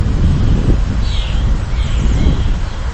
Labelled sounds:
Common Starling (Sturnus vulgaris)
- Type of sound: call
- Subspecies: vulgaris
- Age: adult
- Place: Gmina Kęty (near Kęty), Powiat oświęcimski, Małopolskie, Poland
- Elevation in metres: 280
- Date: 2021-05-19 13:20
- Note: normalised -0,01 db